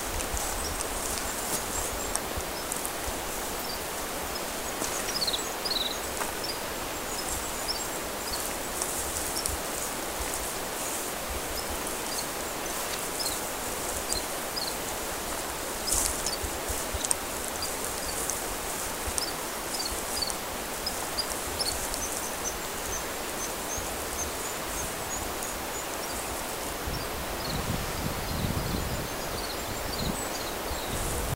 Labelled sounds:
European Crested Tit (Lophophanes cristatus)
- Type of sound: call